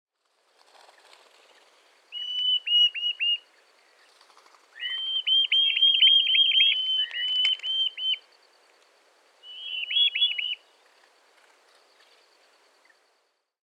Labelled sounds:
Pied Honeyeater (Certhionyx variegatus)
- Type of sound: call
- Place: Stud Creek, Sturt National Park, New South Wales, Australia
- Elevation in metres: 120
- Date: 2020-08-27 17:30